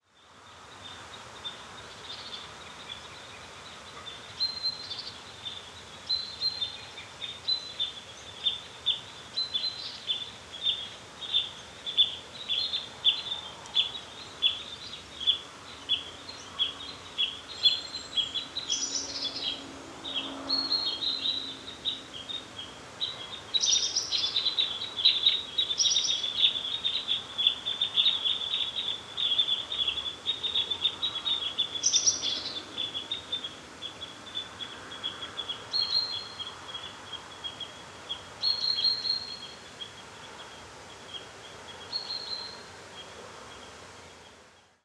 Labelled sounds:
Parrot Crossbill (Loxia pytyopsittacus)
- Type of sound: flight call, song
- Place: Kåddis, Umeå, Västerbottens län, Sweden
- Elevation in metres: 60
- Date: 2023-10-02 13:00
- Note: SNR 35dB (ISO/ITU). Call type N21